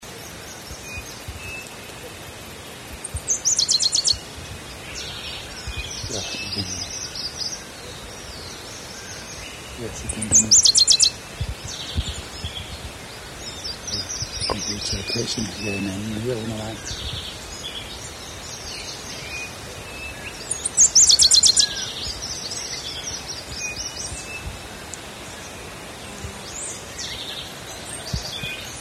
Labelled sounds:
Pale-headed Brushfinch (Atlapetes pallidiceps)
- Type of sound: song
- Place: Azuay: upper Yunguilla Valley, Ecuador
- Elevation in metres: 1650
- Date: 2000-04-17 06:45